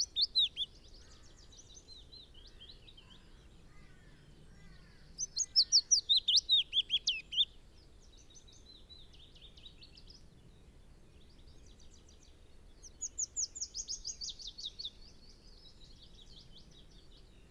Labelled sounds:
Willow Warbler (Phylloscopus trochilus)
- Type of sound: song